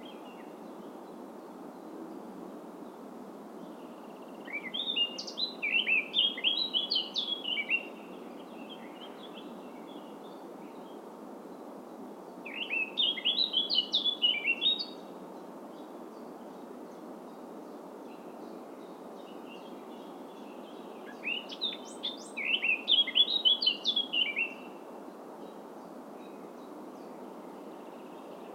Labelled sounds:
Eurasian Blackcap (Sylvia atricapilla)
- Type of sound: song